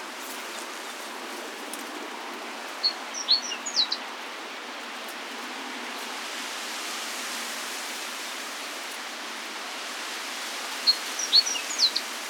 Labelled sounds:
Japanese Reed Bunting (Emberiza yessoensis)
- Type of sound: song